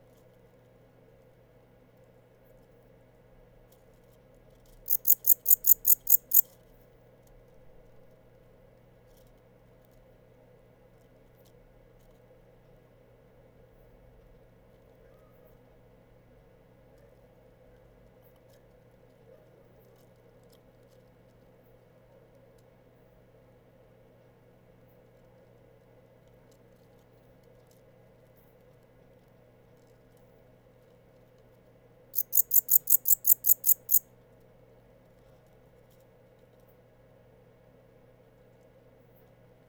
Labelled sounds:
Rhodope Dark Bush-cricket (Pholidoptera rhodopensis)
- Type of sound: calling song
- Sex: male
- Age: adult
- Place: Pirin Mts., above Bansko, Shiligarnika & above Bunderishka Polyana, Bulgaria
- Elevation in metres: 1800
- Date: 2009-07-29 20:50
- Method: studio recording